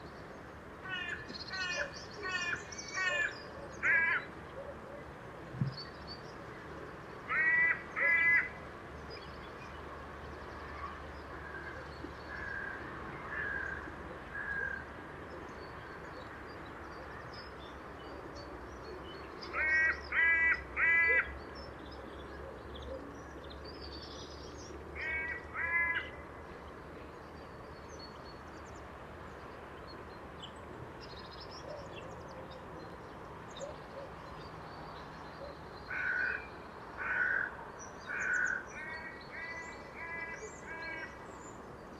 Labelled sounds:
Carrion Crow (Corvus corone)
- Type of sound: call
- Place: Arrondissement de Tournai-Mouscron (near Brunehaut), Hainaut, Région Wallonne, Belgium
- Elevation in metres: 30
- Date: 2022-02-05 10:16